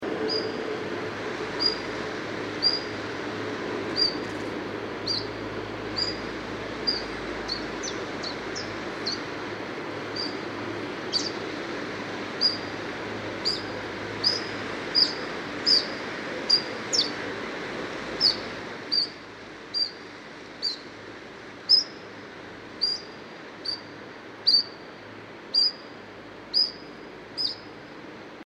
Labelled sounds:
Common Chiffchaff (Phylloscopus collybita)
- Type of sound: call
- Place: City Hall (near London), Greater London, England, United Kingdom
- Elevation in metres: 0
- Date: 2017-06-29 06:00